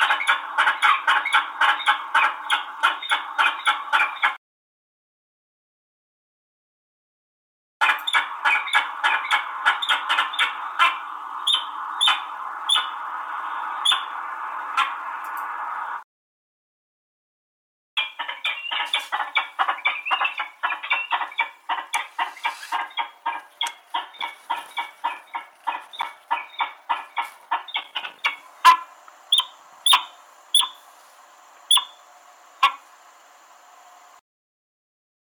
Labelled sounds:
Peregrine Falcon (Falco peregrinus)
- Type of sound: call
- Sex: female
- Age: adult
- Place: Poznań, Poznań, Wielkopolskie, Poland
- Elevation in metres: 80
- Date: 2021-02-26 06:30